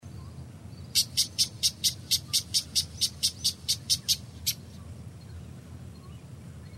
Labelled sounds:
White-banded Mockingbird (Mimus triurus)
- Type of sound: alarm call
- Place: Dique do Furadinho, Cubatão, São Paulo, Brazil
- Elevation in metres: 10
- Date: 2015-04-29 07:00